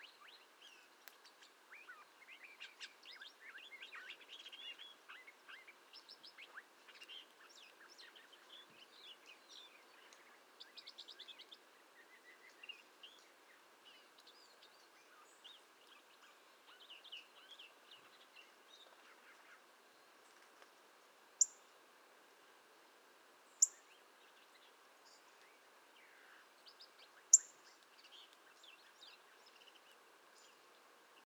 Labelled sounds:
Curve-billed Thrasher (Toxostoma curvirostre)